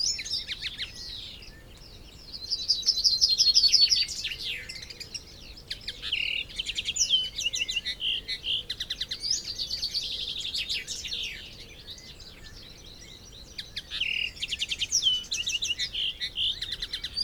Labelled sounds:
Common Chaffinch (Fringilla coelebs)
- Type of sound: song